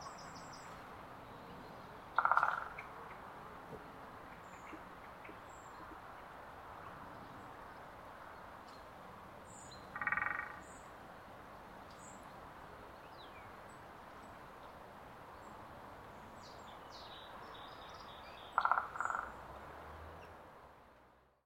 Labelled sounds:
Great Spotted Woodpecker (Dendrocopos major)
- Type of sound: drumming
- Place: Vendeuvre-du-Poitou, Vienne, Nouvelle-Aquitaine, France
- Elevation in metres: 80
- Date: 2020-01-25 16:00
- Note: Farming area